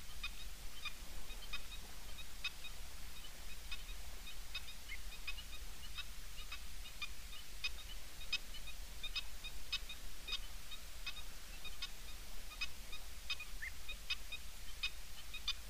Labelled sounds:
Black-winged Stilt (Himantopus himantopus)
- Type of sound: call